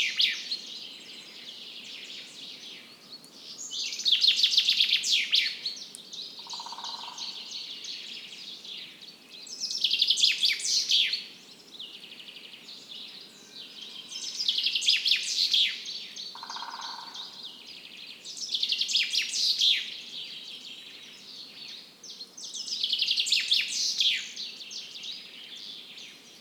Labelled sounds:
Common Chaffinch (Fringilla coelebs)
- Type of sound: song